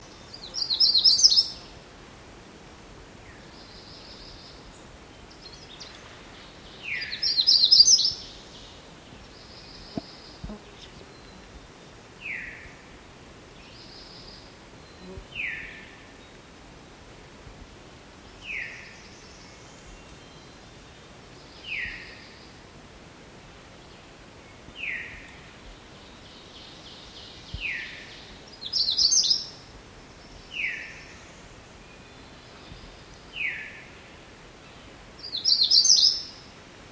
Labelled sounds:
Magnolia Warbler (Setophaga magnolia)
- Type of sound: song
- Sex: male
- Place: Hammond Hill State Forest, Tompkins County, New York, United States
- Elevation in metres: 600
- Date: 2016-05-31 10:45
- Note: Recorded in a patch of conifers in an upland mixed coniferous/hardwood forest at an elevation of about 1800 feet. The bird was well above us. Equipment: Sony PCM-M10 recorder and a Sennheiser MKE-400 microphone. Modifications to the file: cropped